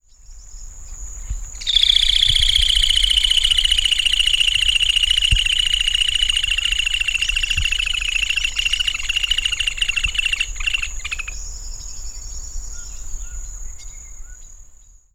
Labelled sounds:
Russet-crowned Crake (Rufirallus viridis)
- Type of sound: song
- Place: Iracema Falls, Presidente Figuereido, AM, Brazil
- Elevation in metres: 120
- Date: 2016-11-01 08:00
- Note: Long grass behind the Iracema Falls Hotel. The bird gave a single song burst after the brief playback, then went silent, probably seeing us